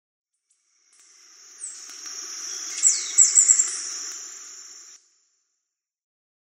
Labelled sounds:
White-throated Manakin (Corapipo gutturalis)
- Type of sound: song
- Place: Presidente Figueiredo, Amazonas, Brazil
- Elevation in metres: 50
- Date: 2010-07-22 07:30